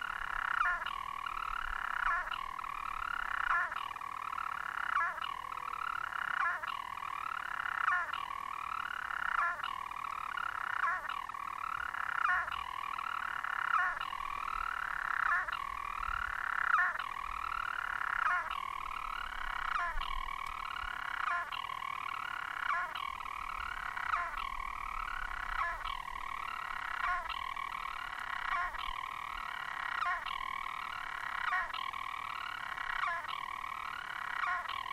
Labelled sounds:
European Storm Petrel (Hydrobates pelagicus)
- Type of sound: song